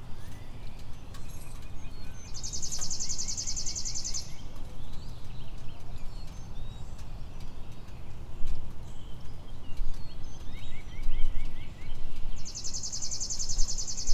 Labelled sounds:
Chipping Sparrow (Spizella passerina)
- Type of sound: song